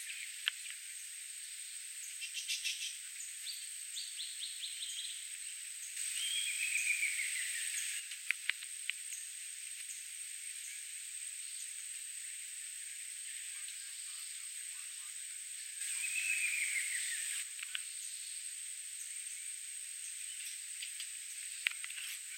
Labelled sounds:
Todd's Antwren (Herpsilochmus stictocephalus)
- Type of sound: song